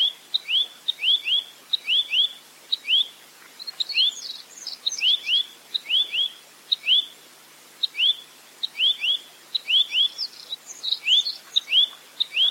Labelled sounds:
Przevalski's Nuthatch (Sitta przewalskii)
- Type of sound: call